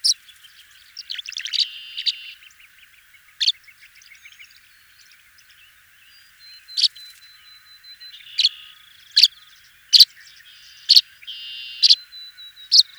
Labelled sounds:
Tree Swallow (Tachycineta bicolor)
- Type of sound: song